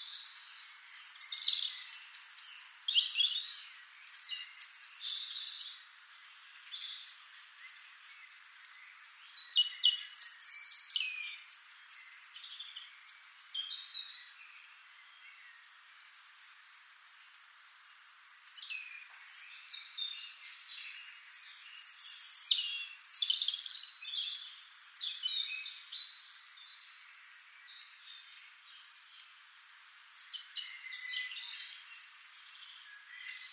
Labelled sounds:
European Robin (Erithacus rubecula)